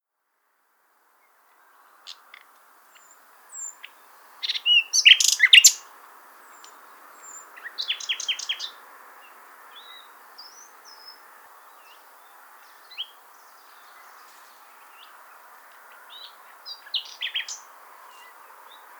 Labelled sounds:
Common Nightingale (Luscinia megarhynchos)
- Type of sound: song
- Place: Alt Empordà (near Castelló d'Empúries), Girona, Catalunya, Spain
- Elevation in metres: 0
- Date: 2019-08-16 07:16